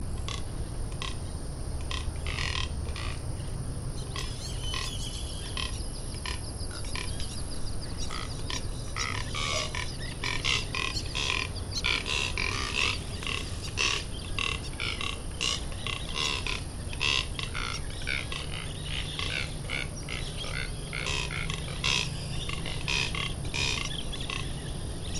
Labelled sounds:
Neotropic Cormorant (Nannopterum brasilianum)
- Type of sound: song
- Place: flamingos golf club, bucerias, Nayarit, Mexico
- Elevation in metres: 10
- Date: 2016-08-31 19:00